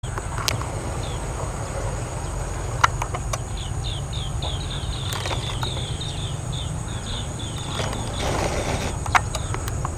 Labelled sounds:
Asian Green Bee-eater (Merops orientalis)
- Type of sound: call
- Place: Natural Heritage Area Trang, Diên Khánh, Khánh Hòa, Vietnam
- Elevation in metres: 10
- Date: 2016-01-09 09:00